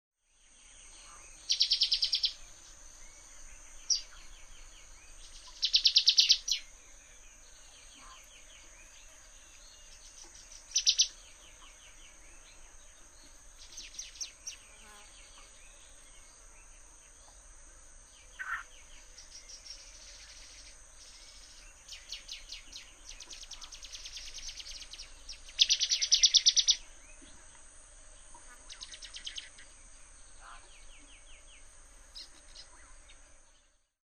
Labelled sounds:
Carruthers's Cisticola (Cisticola carruthersi)